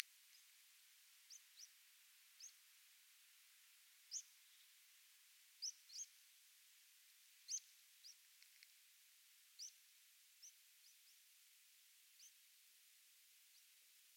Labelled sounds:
Water Pipit (Anthus spinoletta)
- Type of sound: flight call
- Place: Schleswig-Holstein (near Hetlingen), Schleswig-Holstein, Germany
- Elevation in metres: 0
- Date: 2017-01-07 14:00